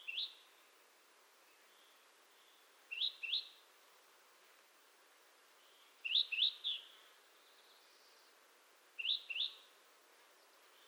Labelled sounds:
Olive Warbler (Peucedramus taeniatus)